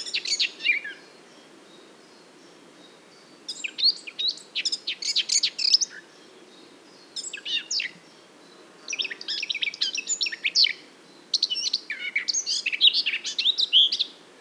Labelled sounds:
Eurasian Blackcap (Sylvia atricapilla)